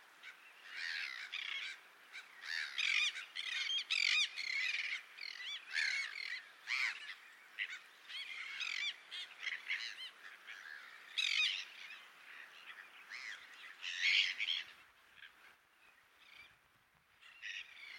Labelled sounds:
West African Crested Tern (Thalasseus albididorsalis)
- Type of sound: call